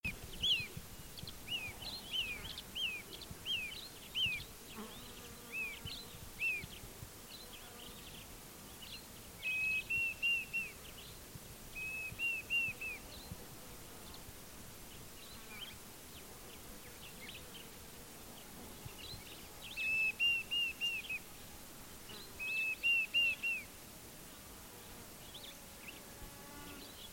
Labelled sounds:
Diederik Cuckoo (Chrysococcyx caprius)
- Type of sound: call
- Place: Aberdeen Plain, Western District, Eastern Cape, South Africa
- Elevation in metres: 480
- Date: 2014-10-11 11:00
- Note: Bird heard calling from Acacia thicket in the Karoo